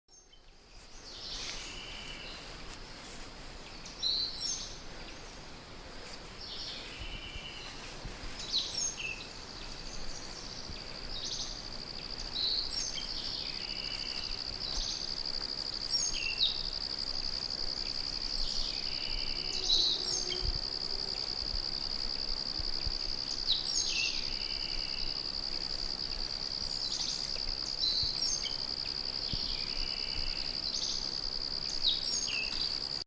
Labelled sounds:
Orange-billed Nightingale-Thrush (Catharus aurantiirostris)
- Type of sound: song
- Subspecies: melpomene
- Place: Fince de Santa Theresa del Mogoton, Nueva Segovia, Nicaragua
- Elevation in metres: 1500
- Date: 2016-06-17 07:30
- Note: Singing in riparian draw in heavily disturbed Pine-Oak forest